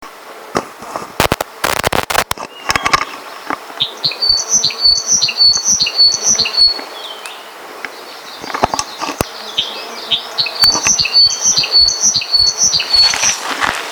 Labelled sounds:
Forest Wagtail (Dendronanthus indicus)
- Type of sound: call, song
- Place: Khasanskiy rayon, Primorskiy kray, Russian Federation
- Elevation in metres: 160
- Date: 2015-06-15 09:30